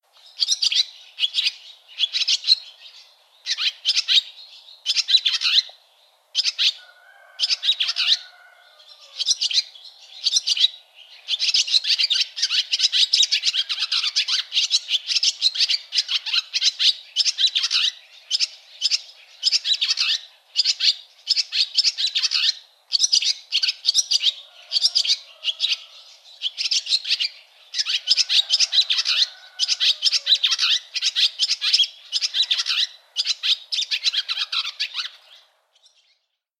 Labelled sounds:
Barn Swallow (Hirundo rustica)
- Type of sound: song
- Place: Baños de la Encina, Jaén, Andalucía, Spain
- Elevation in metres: 400
- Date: 2017-04-11 06:05